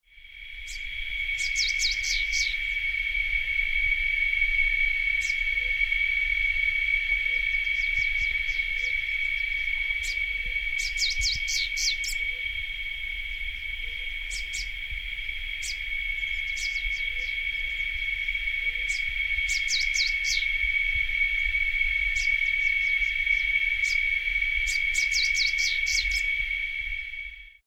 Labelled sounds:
Drab Seedeater (Sporophila simplex)
- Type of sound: song
- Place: Tamborapa, (nr Jean) Cajamarca, Peru
- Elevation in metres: 750
- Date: 2008-10-22 10:00